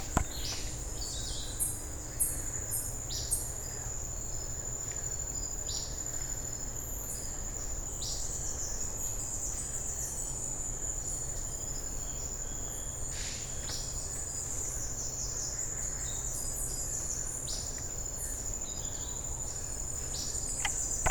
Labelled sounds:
Acadian Flycatcher (Empidonax virescens)
- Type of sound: song
- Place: Silanche reserve, Pichincha, Ecuador
- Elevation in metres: 260
- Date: 2016-01-06 08:00